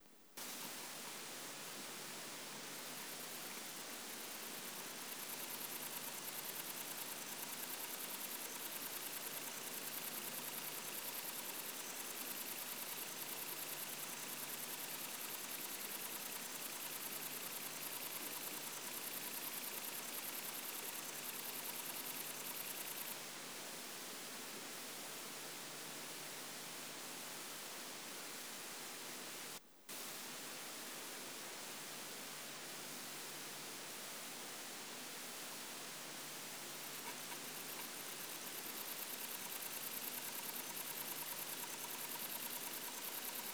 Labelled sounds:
Anelytra symfioma
- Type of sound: calling song
- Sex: male
- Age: adult
- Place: Nakhon Ratchasima, Pak Chong (western suburbs), Thailand
- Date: 1995-07-02 00:00
- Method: studio recording